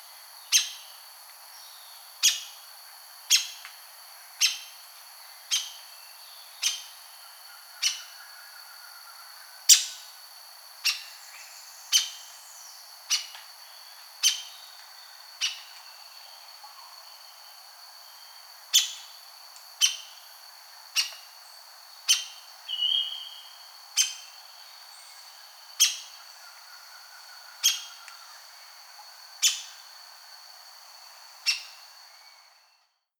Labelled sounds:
Chestnut-crowned Gnateater (Conopophaga castaneiceps)
- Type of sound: call
- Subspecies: castaneiceps
- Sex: male
- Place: Wild Sumaco, Napo, Ecuador
- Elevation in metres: 1400
- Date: 2017-10-19 14:30